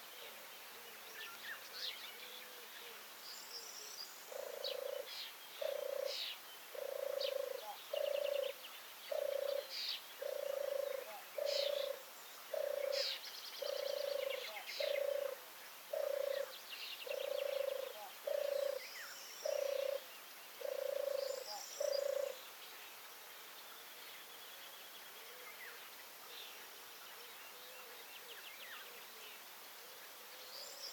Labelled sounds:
European Turtle Dove (Streptopelia turtur)
- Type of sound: song